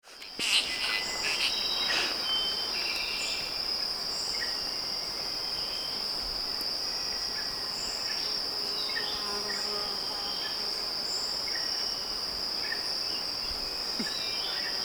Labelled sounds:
Masked Tityra (Tityra semifasciata)
- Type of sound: call
- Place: Cusuco National Park, Honduras
- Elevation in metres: 1331
- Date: 2015-07-08 09:00
- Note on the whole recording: Hysterical croaking calls from a foraging pair from start, then 0:17 etc. Background- Slate-coloured Solitaire (0:01 throughout), Blue-crowned Chlorophonia (0:04), Mayan Antthrush (0:07), Sulphur-bellied Flycatcher (0:15)